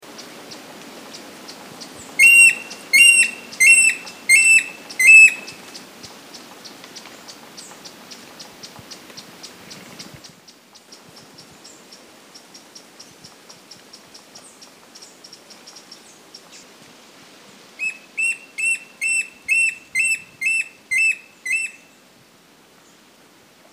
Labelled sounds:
Yellow-browed Woodpecker (Piculus aurulentus)
- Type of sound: song
- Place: Serra do Gandarela, Santa Bárbara, Minas Gerais, Brazil
- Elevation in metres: 1300
- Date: 2012-07-09 08:31
- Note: Montane semideciduous forest